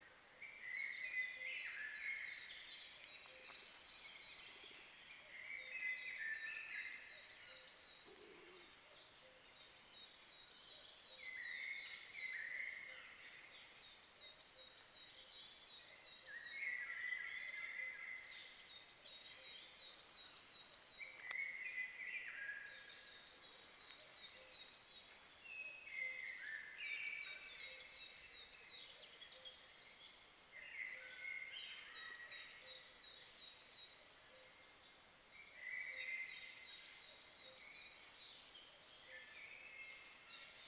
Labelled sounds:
Coal Tit (Periparus ater)
- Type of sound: song
- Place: Russian Federation Gornomariyskiy rayon, Mari El Republic, Russian Federation
- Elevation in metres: 80
- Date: 2013-04-27 04:30